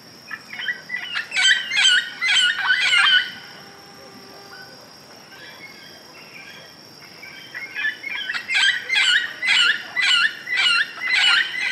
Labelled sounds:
Red-tailed Amazon (Amazona brasiliensis)
- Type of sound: song